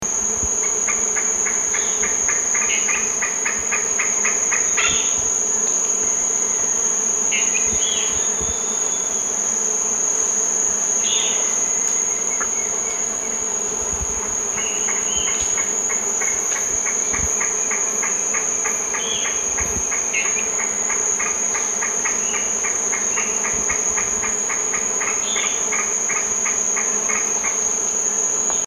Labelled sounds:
Green Aracari (Pteroglossus viridis)
- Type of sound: call
- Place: Amajari, State of Roraima, Brazil
- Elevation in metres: 130
- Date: 2019-02-03 07:30